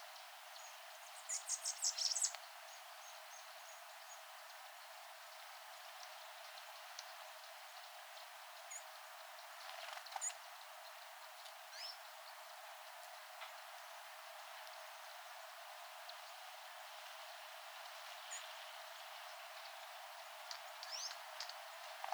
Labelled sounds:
Bananaquit (Coereba flaveola)
- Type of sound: song